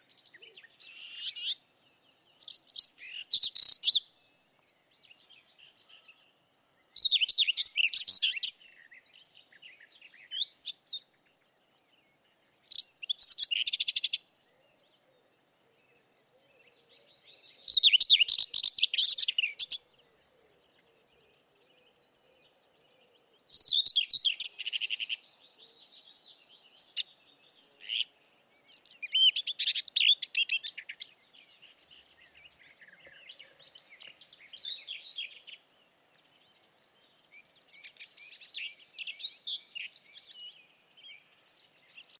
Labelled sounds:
Common Whitethroat (Curruca communis)
- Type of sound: song